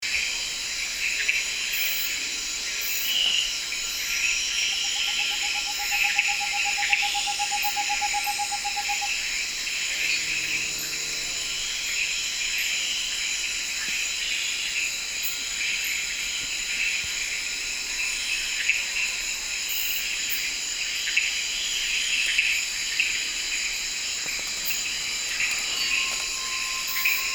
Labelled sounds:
Rufescent Screech Owl (Megascops ingens)
- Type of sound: song, subsong
- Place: Serranía Sadiri, Madidi NP, La Paz, Bolivia
- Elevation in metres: 900
- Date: 2019-10-09 19:02
- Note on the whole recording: The bird came close (<5m) after playback of its own song